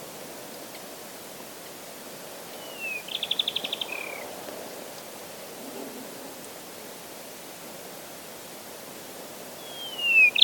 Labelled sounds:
African Rock Pipit (Anthus crenatus)
- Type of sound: song